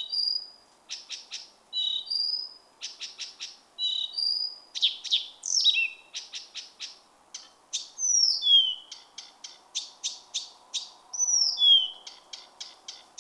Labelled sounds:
Blyth's Reed Warbler (Acrocephalus dumetorum)